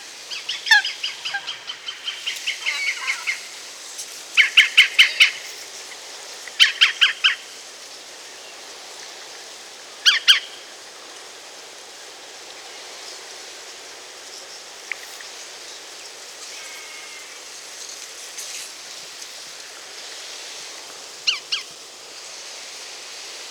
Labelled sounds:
European Green Woodpecker (Picus viridis)
- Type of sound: alarm call, call, flight call
- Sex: female
- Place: Annet-sur-Marne, Seine-et-Marne, Île-de-France, France
- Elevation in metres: 40
- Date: 2019-11-16 09:00